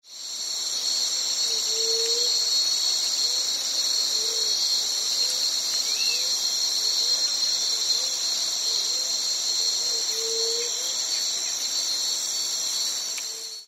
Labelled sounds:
White-tipped Dove (Leptotila verreauxi)
- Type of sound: song
- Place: Reserva Natural Cauquitá, Colombia
- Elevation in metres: 1100
- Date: 2019-01-26 08:30